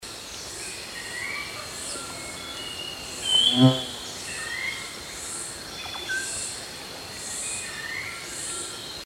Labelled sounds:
Grey-tailed Piha (Snowornis subalaris)
- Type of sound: call
- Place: Napo: Napo Galeras, Ecuador
- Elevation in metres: 1175
- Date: 2005-04-01 06:22